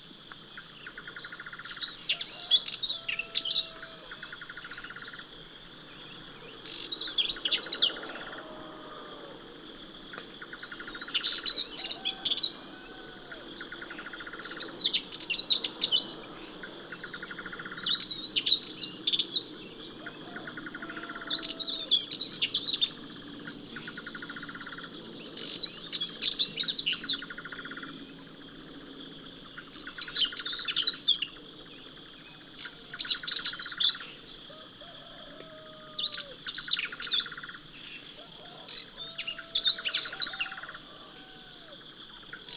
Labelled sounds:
Madagascar Stonechat (Saxicola sibilla)
- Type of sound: song